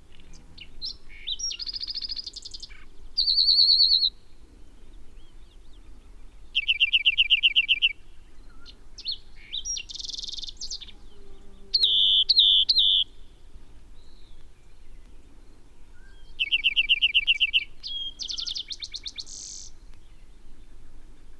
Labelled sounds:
Rock Wren (Salpinctes obsoletus)
- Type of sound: song